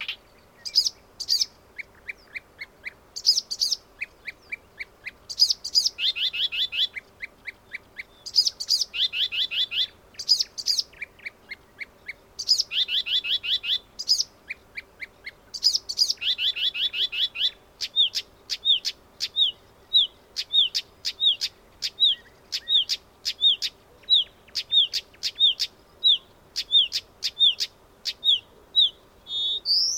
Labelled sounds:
Blyth's Reed Warbler (Acrocephalus dumetorum)
- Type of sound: song